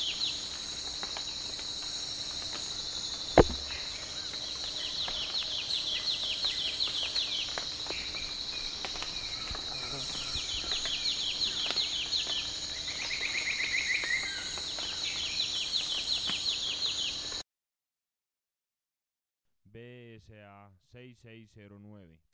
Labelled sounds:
Spot-backed Antbird (Hylophylax naevius)